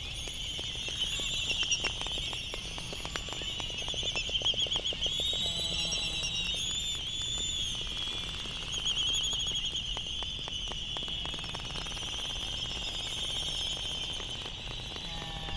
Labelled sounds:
Laysan Albatross (Phoebastria immutabilis)